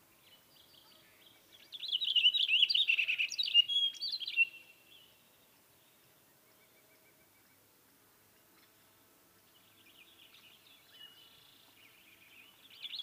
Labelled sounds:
Cassin's Finch (Haemorhous cassinii)
- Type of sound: song